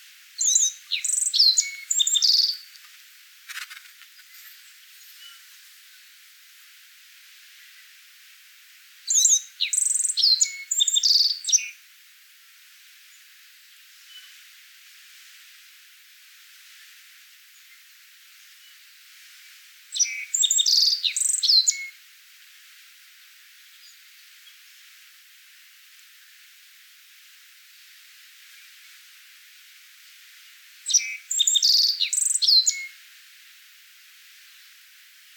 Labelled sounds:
Black-faced Bunting (Emberiza spodocephala)
- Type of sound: song